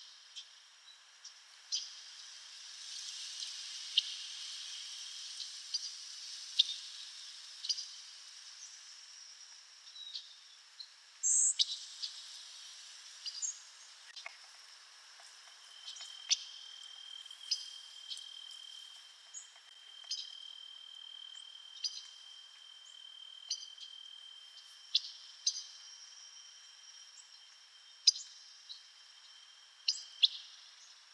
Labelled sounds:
Dickcissel (Spiza americana)
- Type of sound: call